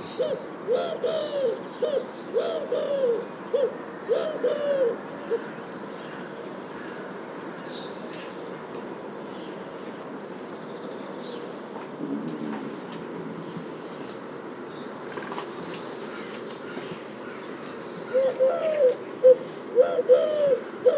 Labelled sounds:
Eurasian Collared Dove (Streptopelia decaocto)